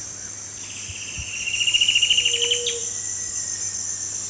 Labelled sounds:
Striped Woodcreeper (Xiphorhynchus obsoletus)
- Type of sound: song
- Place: Cocha Cashu Biological Station, Manu National Park, Peru
- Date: 2001-10-02
- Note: single burst, mic moved towards bird as sang hence inc volume. Habitat: Evergreen lowland forest, Flood plain forest. Ref: CC12A228